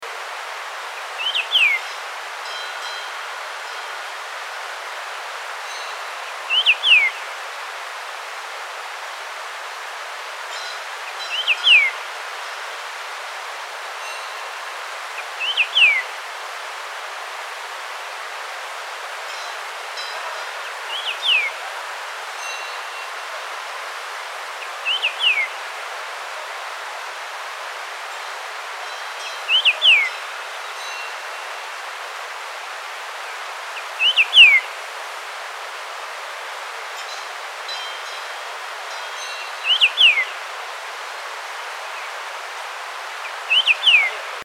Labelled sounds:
Elliot's Laughingthrush (Trochalopteron elliotii)
- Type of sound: song
- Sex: male
- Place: Monastery below Mengbi Pass, Maerkang-Balangshan highway, Sichuan, China
- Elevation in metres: 3500
- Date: 2013-06-01 10:00